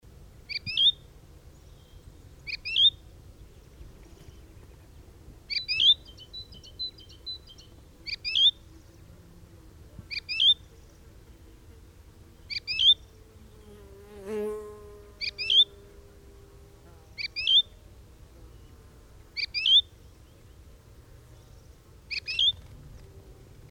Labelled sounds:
Woodlark (Lullula arborea)
- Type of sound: call
- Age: adult
- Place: La Socarrada, Bellaguarda, Catalunya, Spain
- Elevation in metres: 600
- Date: 2024-04-13 08:00
- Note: Perched, carrying food